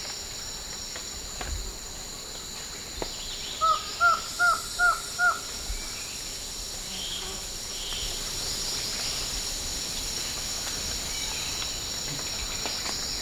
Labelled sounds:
White-shouldered Antshrike (Thamnophilus aethiops)